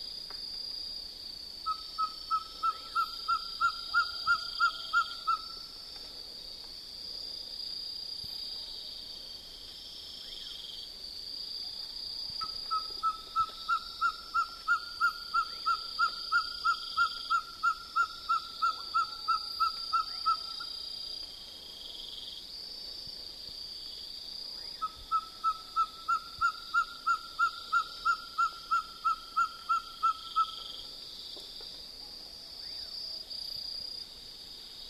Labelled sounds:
Ferruginous Pygmy Owl (Glaucidium brasilianum)
- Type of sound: Song